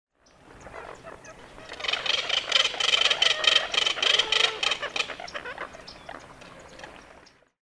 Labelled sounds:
Crested Caracara (Caracara plancus)
- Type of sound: call
- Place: Orlando Wetlands, Christmas, Orange County, Florida, United States
- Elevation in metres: 0
- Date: 2018-12-23 07:27
- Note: pair, attempted mating